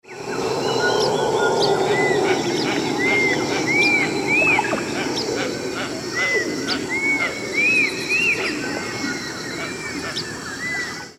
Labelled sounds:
Hoatzin (Opisthocomus hoazin)
- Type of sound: call
- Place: Orellana: Laguna Añangu ('Napo Wildlife Center'), s-bank Río Napo, Ecuador
- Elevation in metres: 230
- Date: 1995-12-13 7:09